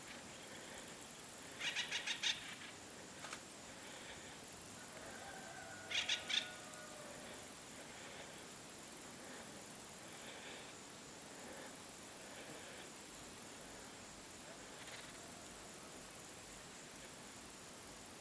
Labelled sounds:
Acorn Woodpecker (Melanerpes formicivorus)
- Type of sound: song